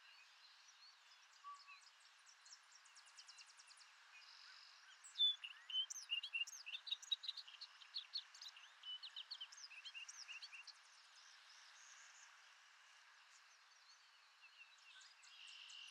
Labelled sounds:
Bobolink (Dolichonyx oryzivorus)
- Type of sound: song